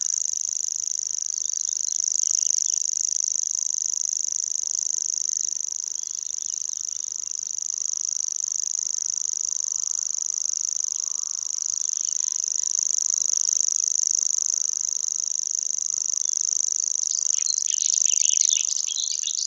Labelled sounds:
Common Grasshopper Warbler (Locustella naevia)
- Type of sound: song